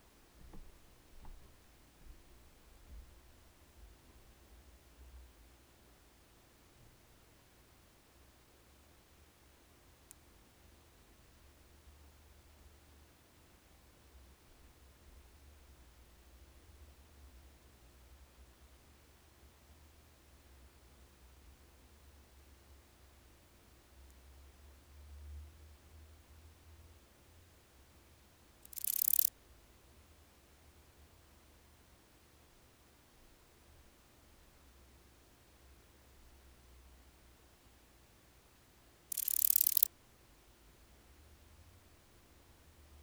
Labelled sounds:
Tropidopola cylindrica
- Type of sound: calling song